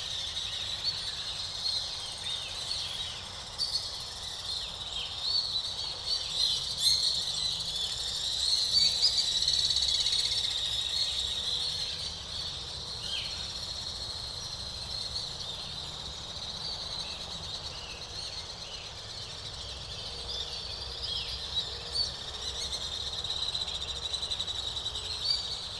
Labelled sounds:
Alpine Swift (Tachymarptis melba)